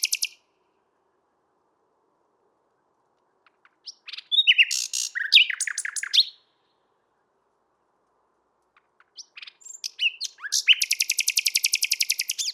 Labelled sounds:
Common Nightingale (Luscinia megarhynchos)
- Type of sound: song